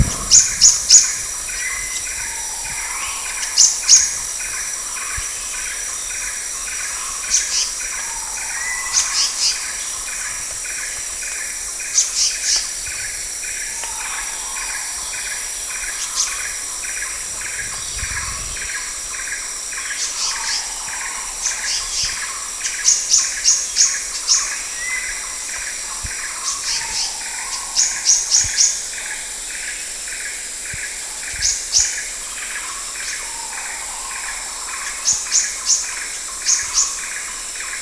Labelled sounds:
Black-naped Monarch (Hypothymis azurea)
- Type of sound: call
- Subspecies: prophata
- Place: Borneo Rainforest Lodge, Danum Valley, Sabah, Borneo, Malaysia
- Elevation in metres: 150
- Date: 2010-07-22 10:00